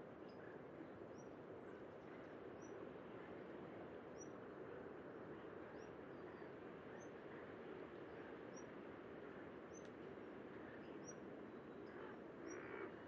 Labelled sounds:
Band-tailed Pigeon (Patagioenas fasciata)